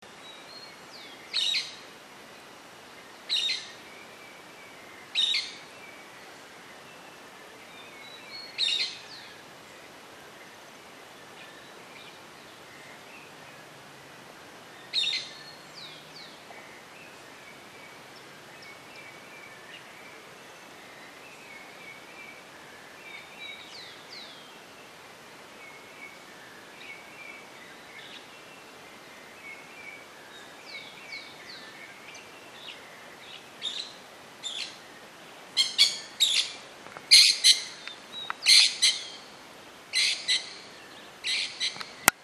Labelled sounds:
Maroon-bellied Parakeet (Pyrrhura frontalis)
- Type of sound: song
- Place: Serra do Faxinal SC/RS, Brazil
- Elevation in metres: 400
- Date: 2016-11-17 06:30